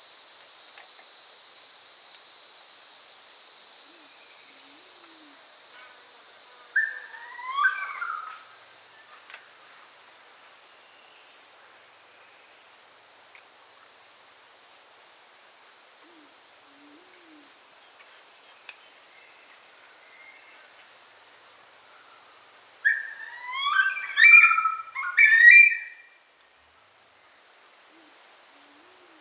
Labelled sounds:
Dusky Megapode (Megapodius freycinet)
- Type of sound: call
- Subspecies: quoyii
- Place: Weda Tengah, Central Halmahera Regency, North Maluku, Indonesia
- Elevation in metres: 110
- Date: 2022-09-20 08:00